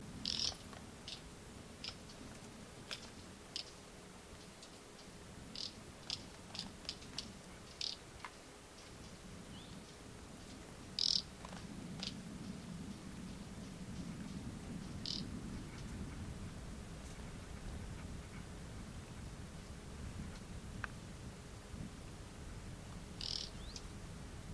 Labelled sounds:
Taiga Flycatcher (Ficedula albicilla)
- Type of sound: call
- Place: Bulgan, Ömnögovi, Mongolia
- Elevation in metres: 1400
- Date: 2017-05-21 18:00